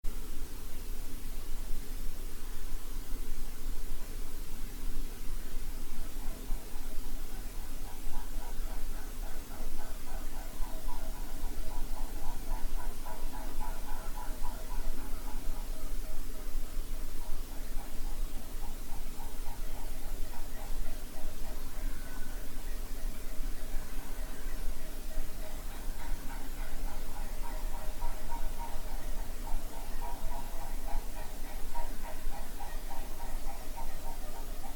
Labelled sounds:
Mute Swan (Cygnus olor)
- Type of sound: wingbeats
- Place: Helsinki, Santahamina, Finland
- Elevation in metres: 10
- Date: 2023-06-12 01:32